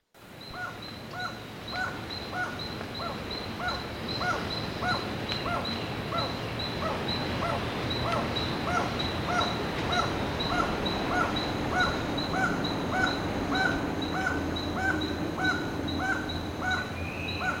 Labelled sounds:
Crimson-rumped Toucanet (Aulacorhynchus haematopygus)
- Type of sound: song
- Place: Reserva privada Yotoco, Yotoco, Valle del Cauca, Colombia
- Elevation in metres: 1400
- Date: 2003-02-11